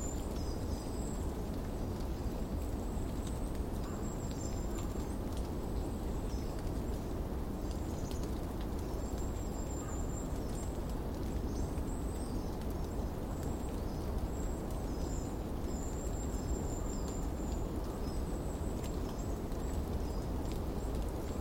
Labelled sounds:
Common Firecrest (Regulus ignicapilla)
- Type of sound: call